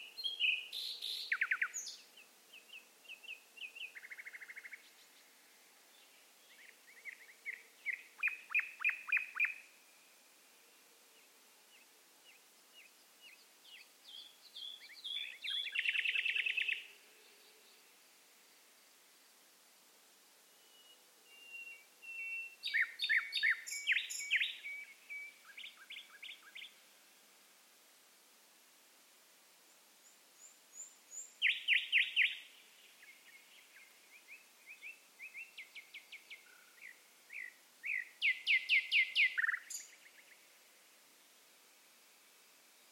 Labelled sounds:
Common Nightingale (Luscinia megarhynchos)
- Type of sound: song